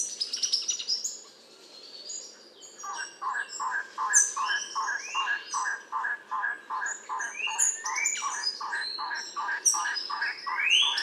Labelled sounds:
Cinnamon-bellied Saltator (Saltator grandis)
- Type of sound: duet